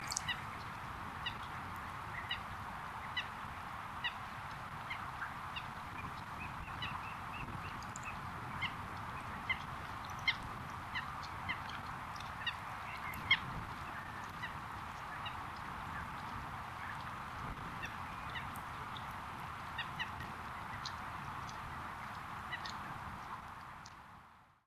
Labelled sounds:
Black-tailed Godwit (Limosa limosa)
- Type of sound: call
- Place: L'Aiguillon-sur-Mer, France
- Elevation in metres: 0
- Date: 2020-09-15 10:00
- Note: Calls from a flock when foraging